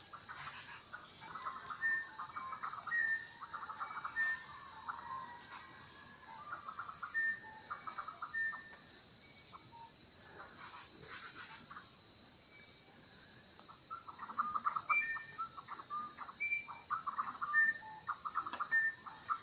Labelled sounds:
Song Wren (Cyphorhinus phaeocephalus)